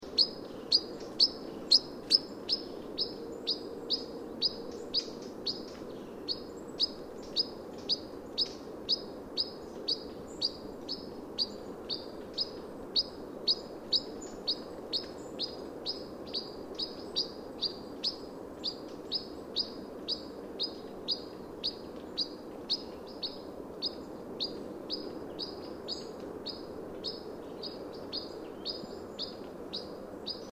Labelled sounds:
European Pied Flycatcher (Ficedula hypoleuca)
- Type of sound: call
- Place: Roques Blanques (near Piera), Barcelona, Catalonia, Spain
- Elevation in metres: 600
- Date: 2015-09-08 08:31